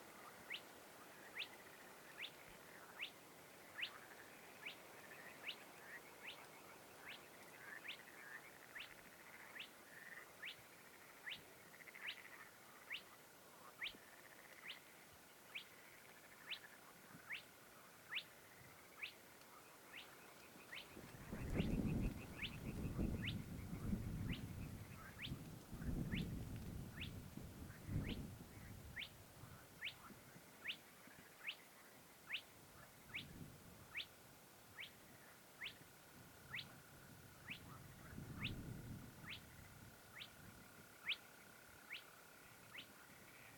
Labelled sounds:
Spotted Crake (Porzana porzana)
- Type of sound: song